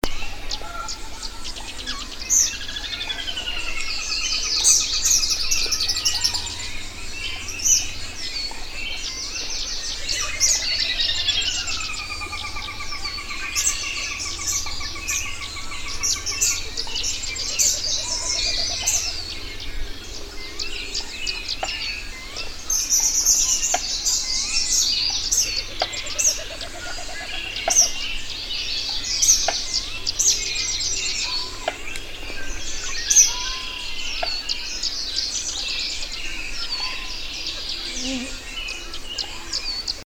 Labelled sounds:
Eastern Kingbird (Tyrannus tyrannus)
- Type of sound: km south of Fishing Lake, SK call, song, song/calls
- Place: Canada
- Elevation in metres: 3
- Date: 2013-05-28 04:19